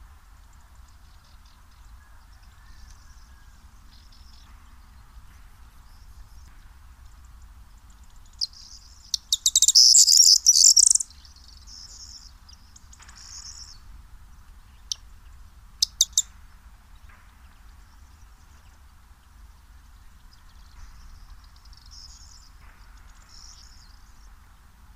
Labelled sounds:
Corn Bunting (Emberiza calandra)